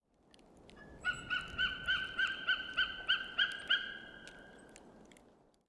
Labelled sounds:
White-tailed Eagle (Haliaeetus albicilla)
- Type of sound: call
- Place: Sjulsmark, Västerbottens län, Sweden
- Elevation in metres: 90
- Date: 2019-01-23 08:00